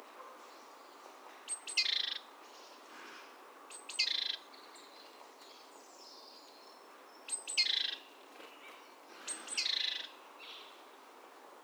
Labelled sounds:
Great Tit (Parus major)
- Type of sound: call
- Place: Dourmeur, France
- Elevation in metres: 20
- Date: 2023-12-15 12:00
- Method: in the hand